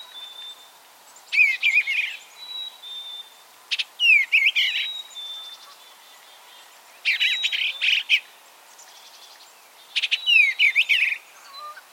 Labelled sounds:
Eastern Bluebird (Sialia sialis)
- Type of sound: song